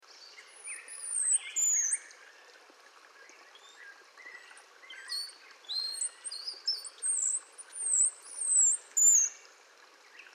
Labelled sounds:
Bronzed Cowbird (Molothrus aeneus)
- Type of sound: call, song
- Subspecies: loyei
- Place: Minas Nuevas, Álamos, Sonora, Mexico
- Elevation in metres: 500
- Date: 2019-07-22 08:24
- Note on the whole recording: mixture of whistle and gurgle songs; not actually seen making the vocalization, but one was seen flying out of the area afterward